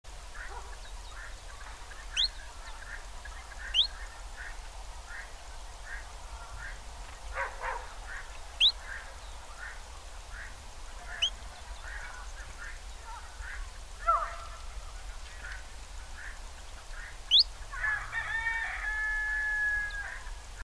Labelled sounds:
Common Chiffchaff (Phylloscopus collybita)
- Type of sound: call
- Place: espartinas, sevilla, andalucía, Spain
- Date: 2017-01-20